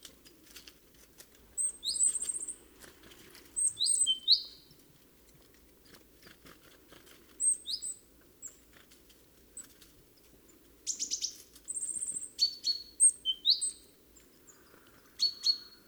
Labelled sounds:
Great Tit (Parus major)
- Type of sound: lekking/play